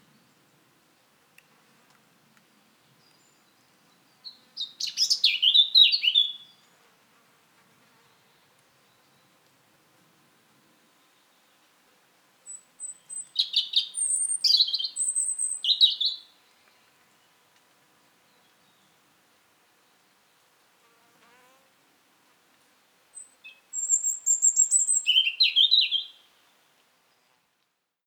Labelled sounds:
European Robin (Erithacus rubecula)
- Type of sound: song